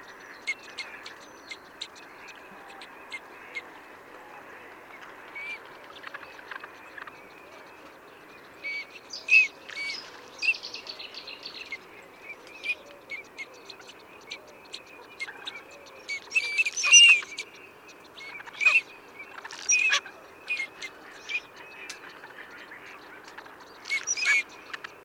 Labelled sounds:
Eurasian Teal (Anas crecca)
- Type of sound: call